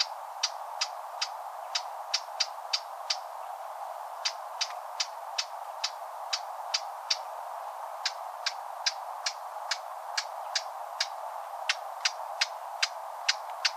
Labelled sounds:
Eurasian Blackcap (Sylvia atricapilla)